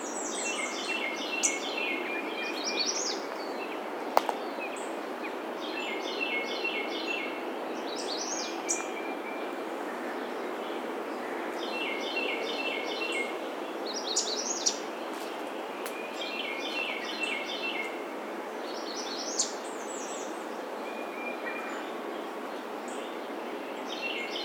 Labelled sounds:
Wilson's Warbler (Cardellina pusilla)